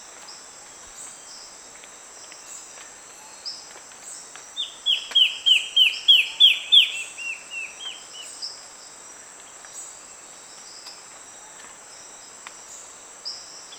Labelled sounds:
Stub-tailed Antbird (Sipia berlepschi)